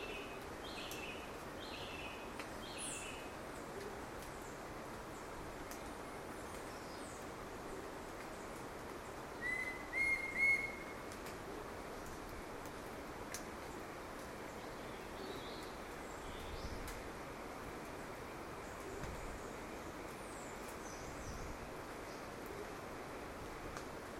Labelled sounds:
White-bellied Antpitta (Grallaria hypoleuca)
- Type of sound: song